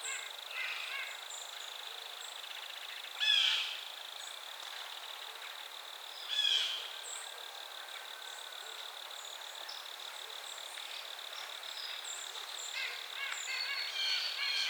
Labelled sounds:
Blue Jay (Cyanocitta cristata)
- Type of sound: call